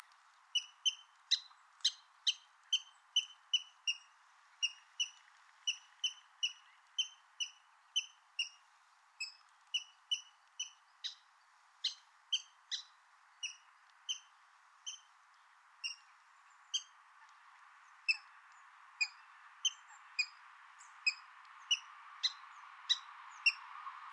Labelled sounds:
Water Rail (Rallus aquaticus)
- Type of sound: call
- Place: Arrondissement des Andelys (near Val-de-Reuil), Eure, Normandy, France
- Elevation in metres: 10
- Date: 2023-12-06 11:05